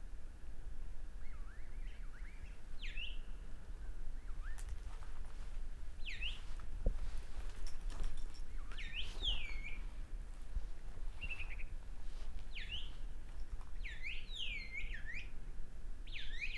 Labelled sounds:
Tristram's Starling (Onychognathus tristramii)